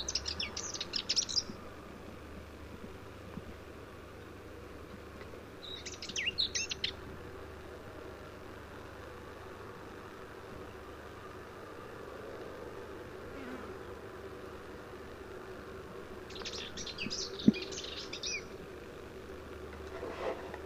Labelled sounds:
Eastern Subalpine Warbler (Curruca cantillans)
- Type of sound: song